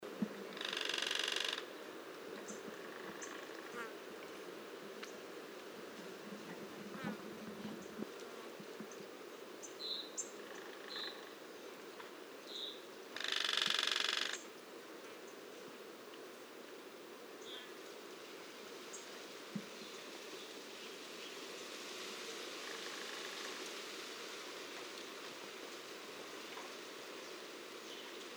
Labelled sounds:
Ladder-backed Woodpecker (Dryobates scalaris)
- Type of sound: drumming
- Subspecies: sinaloensis
- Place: Palo Injerto, Reserva Monte Mojino, Álamos, Sonora, Mexico
- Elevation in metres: 400
- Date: 2016-03-23 12:26